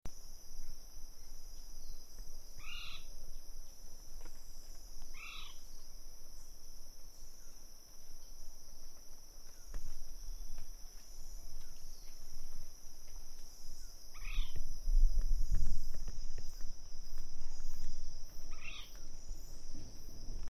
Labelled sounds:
Swainson's Thrush (Catharus ustulatus)
- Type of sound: call
- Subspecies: swainsoni
- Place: Wildsumaco, 5km NW Guagua Sumaco, Napo, Ecuador
- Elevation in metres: 1400
- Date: 2009-10-31 15:46